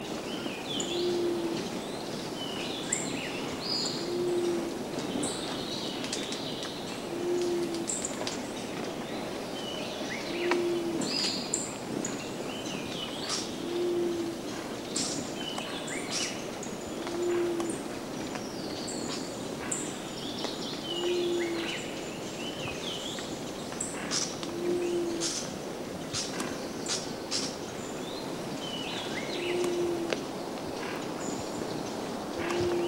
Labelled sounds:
White-faced Quail-Dove (Zentrygon albifacies)
- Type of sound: song
- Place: Lagos de Montebello, Chiapas, Mexico
- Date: 2003-04-12 08:30
- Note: ID certainty 100%. (Archiv. tape 166 side A track 4 seq. A)